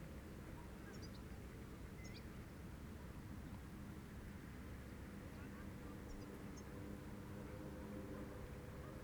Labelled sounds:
European Goldfinch (Carduelis carduelis)
- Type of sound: call
- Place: Gmina Rydzyna (near Dąbcze), leszczyński, wielkopolskie, Poland
- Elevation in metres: 90
- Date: 2019-08-26 18:43
- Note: Recording at small water reservoir (40 ha), close to small city. Recorder Zoom H1